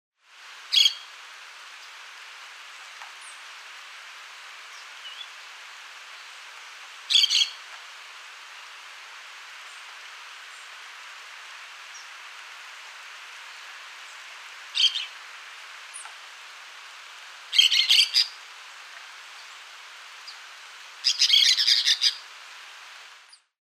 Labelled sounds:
Orange-chinned Parakeet (Brotogeris jugularis)
- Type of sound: call, song
- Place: Finca Paraiso del Cocora, Ibagué, Tolima, Colombia
- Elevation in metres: 1300
- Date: 2017-07-15 11:46